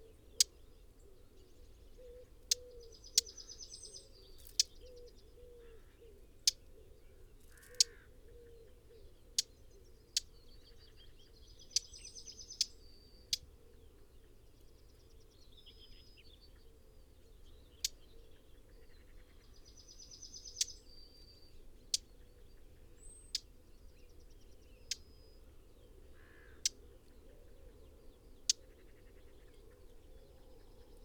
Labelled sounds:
Lesser Whitethroat (Curruca curruca)
- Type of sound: call